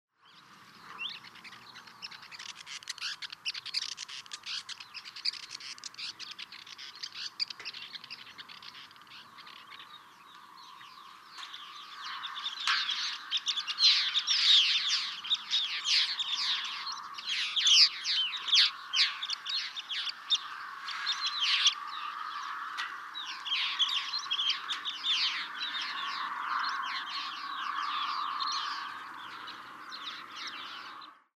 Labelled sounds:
South African Cliff Swallow (Petrochelidon spilodera)
- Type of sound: song and call
- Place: NE of Calvinia, Northern Cape, South Africa
- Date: 2017-09-20 08:00